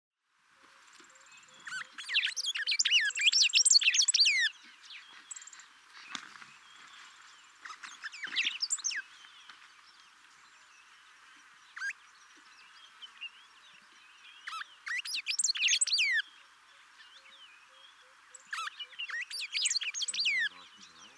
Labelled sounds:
Chestnut-crowned Sparrow-Weaver (Plocepasser superciliosus)
- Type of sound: song
- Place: Melka Ghebdu, Ethiopia
- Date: 2015-12-04 8:30